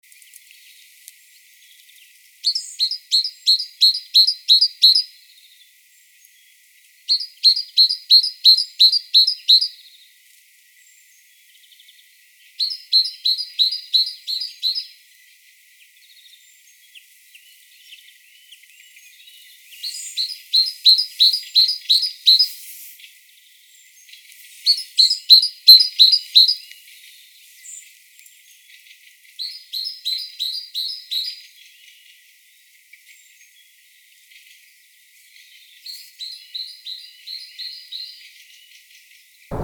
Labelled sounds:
Great Tit (Parus major)
- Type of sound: song
- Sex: male
- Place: Cheboksary, gorod Cheboksary, Республика Чувашская - Чувашия, Russian Federation
- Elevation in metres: 190
- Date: 2014-03-25 09:30